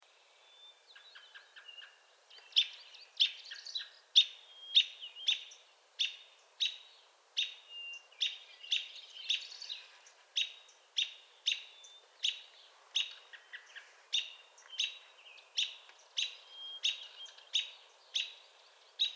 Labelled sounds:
American Robin (Turdus migratorius)
- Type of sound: call
- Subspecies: propinquus
- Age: adult
- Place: Pinery Canyon, Cochise County, Arizona, United States
- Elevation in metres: 2100
- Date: 2020-06-24 19:28
- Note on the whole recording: energetic calling at dusk